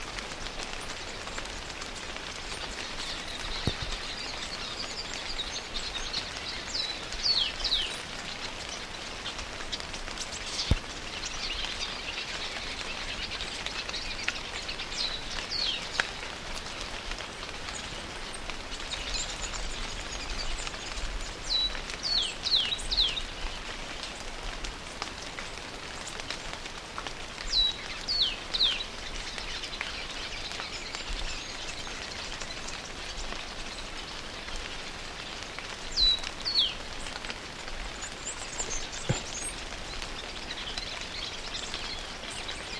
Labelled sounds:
Scarlet-bellied Mountain Tanager (Anisognathus igniventris)
- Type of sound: song
- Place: PNN Chingaza, Sector monteredonde, Colombia
- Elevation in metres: 2800
- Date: 2005-06-20 9:38
- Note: En bandada